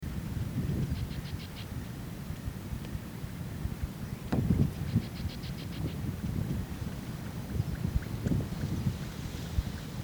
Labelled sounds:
Lesser Grass Finch (Emberizoides ypiranganus)
- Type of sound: song
- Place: Colonia Pelegrini, Corrientes, Argentina
- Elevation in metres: 0
- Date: 2006-09-15